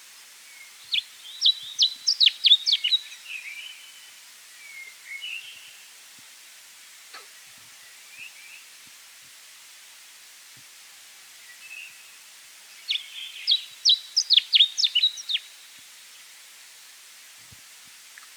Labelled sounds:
Cape Bunting (Emberiza capensis)
- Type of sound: song